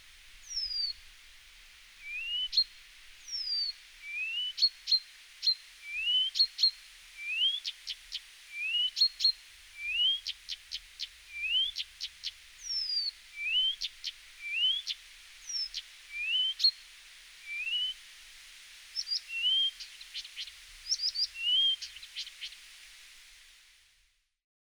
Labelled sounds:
Blyth's Reed Warbler (Acrocephalus dumetorum)
- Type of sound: song